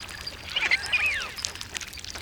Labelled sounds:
Common Pochard (Aythya ferina)
- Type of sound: call
- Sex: male
- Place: Northumberland, England, United Kingdom
- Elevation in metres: 190
- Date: 1994-11-06 06:30
- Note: courtship call (background wigeon dabbling)